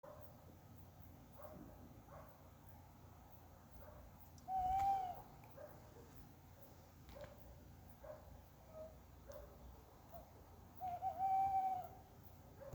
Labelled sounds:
Tawny Owl (Strix aluco)
- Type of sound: song
- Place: HaShkedim/HaTsipornim (near Kiryat Tiv'on), Haifa, Haifa District, Israel
- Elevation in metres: 190
- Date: 2020-09-23 22:04
- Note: Recorded from some distance. Habitat - village-like neighborhood with small dispursed houses, dark, and planty of trees and natural vegitation between houses